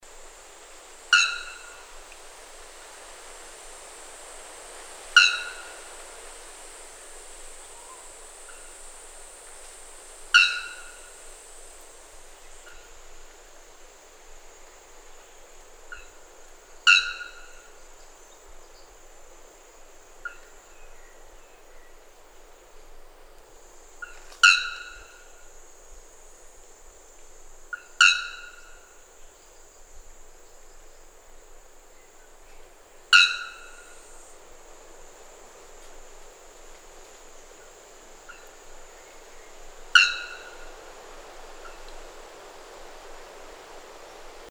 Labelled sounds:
Bearded Bellbird (Procnias averano)
- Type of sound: canto
- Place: Serra da Aratanha, Pacatuba-CE, Ceará, Brazil
- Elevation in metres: 735
- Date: 2015-02-12 16:45
- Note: habitat:Mata Úmida; recorder:Sony PCM-M10; microphone:Sennheiser ME-066; volume setting:4.; weather:Ensolarado